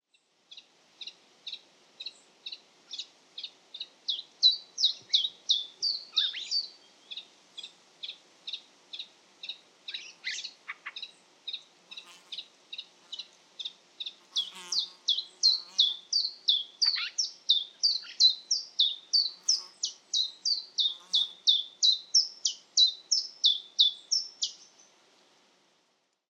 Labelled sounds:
Common Chiffchaff (Phylloscopus collybita)
- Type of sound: song
- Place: Kåddis, Umeå, Västerbottens län, Sweden
- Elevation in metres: 60
- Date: 2023-07-15 10:00